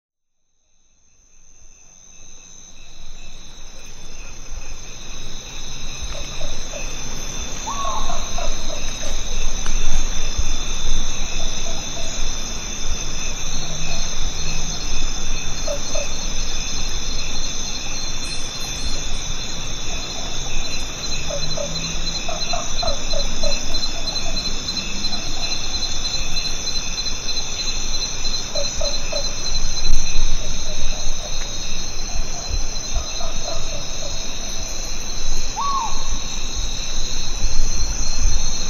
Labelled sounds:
Spectacled Owl (Pulsatrix perspicillata)
- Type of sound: call
- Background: Hypsiboas cf lundii (frogs)
- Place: Chapada dos Guimarães, Mato Grosso state, Brazil
- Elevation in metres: 700
- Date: 2011-06-08 21:00